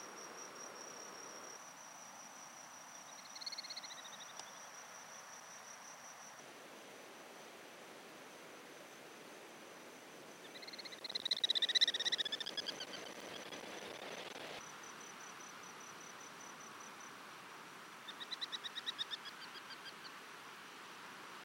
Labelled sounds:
Common Miner (Geositta cunicularia)
- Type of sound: song